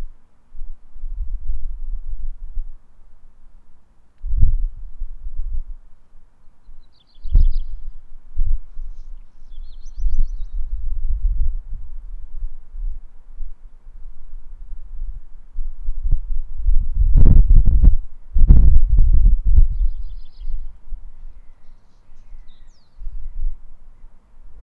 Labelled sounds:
Black Redstart (Phoenicurus ochruros)